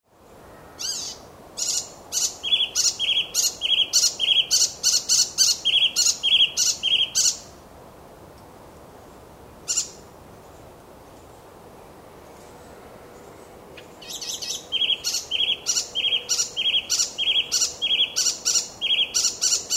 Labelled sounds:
Icterine Warbler (Hippolais icterina)
- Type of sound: song
- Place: Drooggemaakte Grote Polder, Stompwijk, ZH, Netherlands
- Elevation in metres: -5
- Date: 2011-06-07 06:55
- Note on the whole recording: Part 2 of 2. See XC89017. See also XC178221 for a long and better filtered version